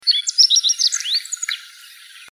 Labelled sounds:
Meadow Bunting (Emberiza cioides)
- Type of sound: song
- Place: Sanyang Zhen, Jingmen Shi, Hubei Sheng, China
- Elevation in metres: 120
- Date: 2021-07-24 17:32